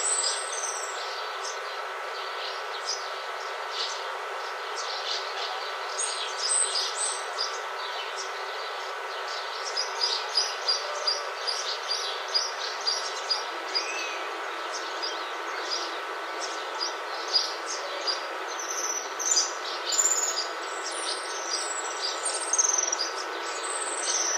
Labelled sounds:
Little Swift (Apus affinis)
- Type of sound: flight call